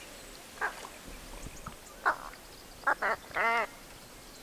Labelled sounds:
Squacco Heron (Ardeola ralloides)
- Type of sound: call
- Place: Kilombero river (sailing on the river), near Ifakara bridge, Ulanga, Morogoro Region, Tanzania
- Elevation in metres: 245
- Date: 2019-06-29 12:17